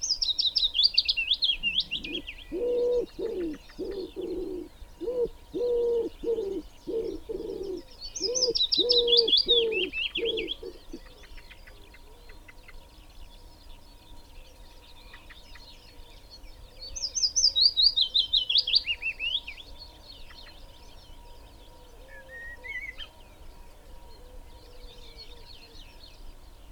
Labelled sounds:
Willow Warbler (Phylloscopus trochilus)
- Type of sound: song